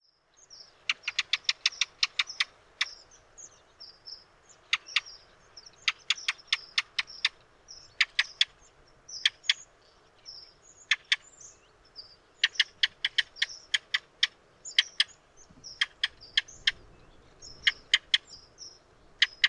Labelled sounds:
Ring Ouzel (Turdus torquatus)
- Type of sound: alarm call, call
- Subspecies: torquatus
- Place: Särvvålen, Storsjö, Härjedalen, Sweden
- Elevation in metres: 900
- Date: 2020-07-17 07:33
- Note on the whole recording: Recorded: General observations: Alpine moor. Close to a small lake. Willow bushes and some birches on a slope. Two birds calling from the birches. One is seen with food in beak. Other distinguishable species: Sound classification and rendering: Svensson, Mullarney and Zetterström, 2009, Collins Bird Guide, Second Edition, HarperCollinsPublishers Recording equipment: Dodotronic Hi-sound Stereo AOL Parabolic Microphone, Olympus LS-P4 Recorder